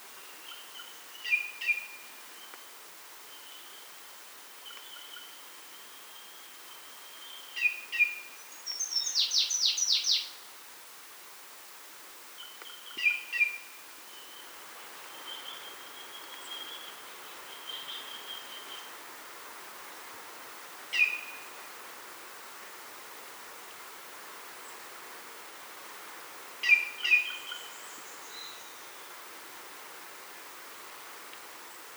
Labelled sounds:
White-naped Jay (Cyanocorax cyanopogon)
- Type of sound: call